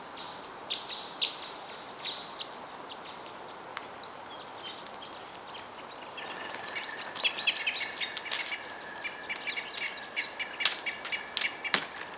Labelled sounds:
Red Crossbill (Loxia curvirostra)